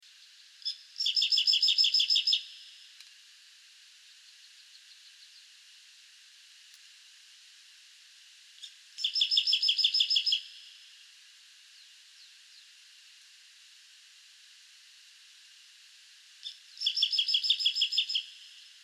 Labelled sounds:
Canyon Towhee (Melozone fusca)
- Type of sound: dawn song
- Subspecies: perpallida
- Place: P.N. Cascada de Basaseachic, Chihuahua, Mexico
- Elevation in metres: 2000
- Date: 2021-08-15 06:16